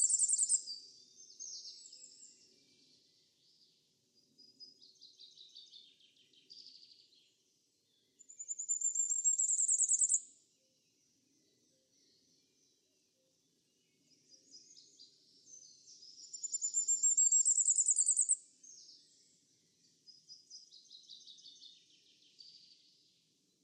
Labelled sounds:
Common Firecrest (Regulus ignicapilla)